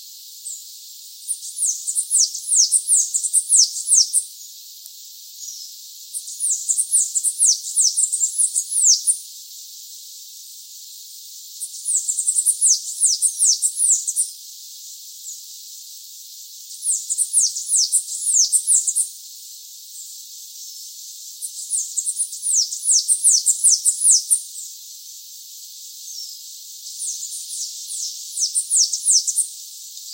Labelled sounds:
Bananaquit (Coereba flaveola)
- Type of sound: song